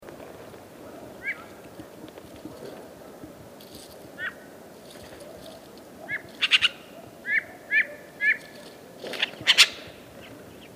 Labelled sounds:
Canada Jay (Perisoreus canadensis)
- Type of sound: call
- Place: McKinley Village, AK, United States
- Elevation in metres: 644
- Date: 2014-01-26 16:21
- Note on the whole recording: An itinerant adult bird calls as it moves through open boreal forest of white spruce. Bird was seen in dusky evening light. Observation was made during a period of unusually warm weather for January, about 8 to 9° C. At 0:9 seconds the bird dives from it's resting position in one tree towards the perching location of two Common Redpolls, causing them to flush and depart from the area